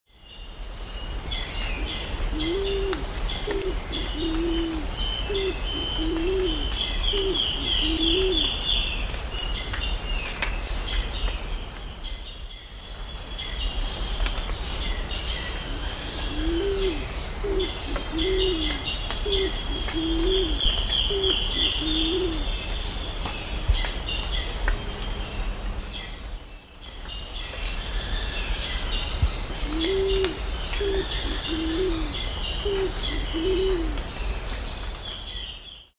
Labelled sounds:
Scaled Pigeon (Patagioenas speciosa)
- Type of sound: song
- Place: Esmeraldas: Playa de Oro, village and vicinity, Río Santiago, Ecuador
- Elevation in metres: 60
- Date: 1997-06-09